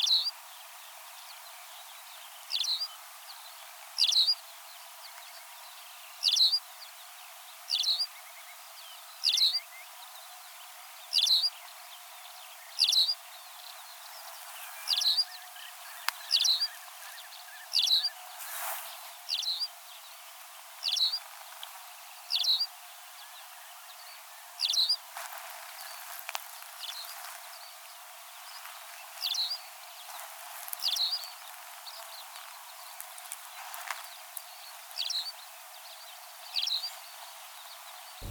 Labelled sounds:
Tawny Pipit (Anthus campestris)
- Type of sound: song